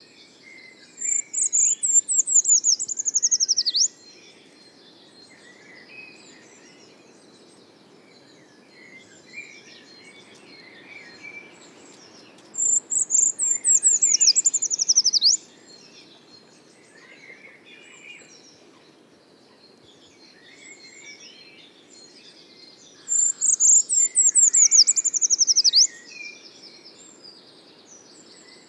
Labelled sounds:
Eurasian Treecreeper (Certhia familiaris)
- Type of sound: song
- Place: Bolam, Northumberland, England, United Kingdom
- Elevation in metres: 130
- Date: 1991-04-13 06:00